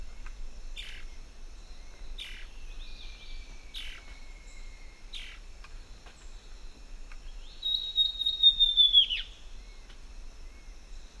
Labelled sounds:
Southern Chestnut-tailed Antbird (Sciaphylax hemimelaena)
- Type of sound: call, song
- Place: Santos Mercado (near Mil Kilos), Federico Roman, Departamento de Pando, Bolivia
- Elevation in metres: 150
- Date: 2021-10-01 06:29